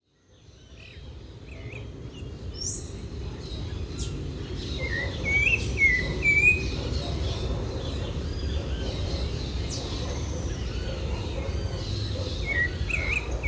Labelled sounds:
Rufous-bellied Thrush (Turdus rufiventris)
- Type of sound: song
- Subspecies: rufiventris
- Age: adult
- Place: Parque Comandante Jacques Cousteau, São Paulo, São Paulo, Brazil
- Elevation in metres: 750
- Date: 2020-10-08 13:42
- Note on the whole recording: Recorded with cell phone and homemade parabolic. Bird singing at Eucalyptus sp. (~9 m height)